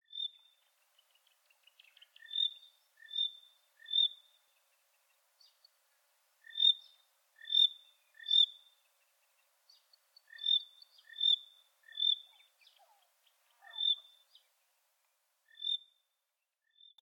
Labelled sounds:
Barred Wren-Warbler (Calamonastes fasciolatus)
- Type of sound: call
- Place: Pomfret (near Bray), Bophirima, North West, South Africa
- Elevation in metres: 1000
- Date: 2022-04-12 13:00